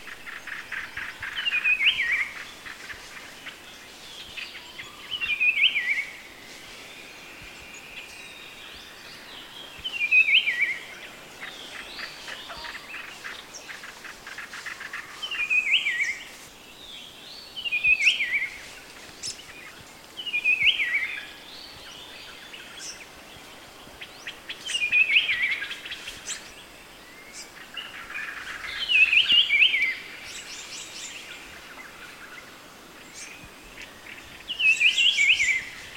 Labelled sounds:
Brown-cheeked Fulvetta (Alcippe poioicephala)
- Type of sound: song
- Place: eBird hotspot: Baan Song Nok, Kaeng Krachan, Thailand
- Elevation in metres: 150
- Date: 2014-03-16 08:00
- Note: Single birds low in trees around bird hide in the gardens at forest edge